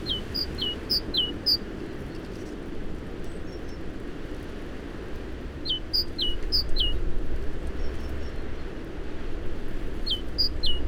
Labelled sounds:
Great Tit (Parus major)
- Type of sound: call